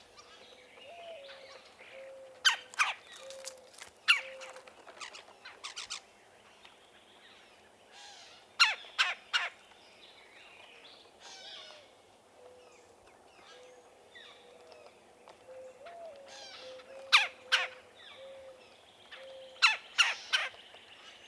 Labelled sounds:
Red-bellied Woodpecker (Melanerpes carolinus)
- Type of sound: call